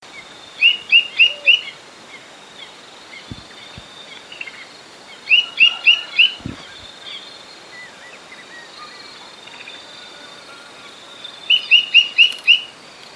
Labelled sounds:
Stripe-necked Tody-Tyrant (Hemitriccus striaticollis)
- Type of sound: song
- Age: adult
- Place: Santa Rita do Novo Destino, Goiás, Chácara Jayrson, Brazil
- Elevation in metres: 500
- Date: 2020-06-22 7:14